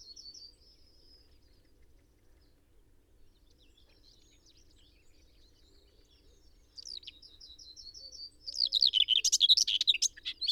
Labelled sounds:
Common Whitethroat (Curruca communis)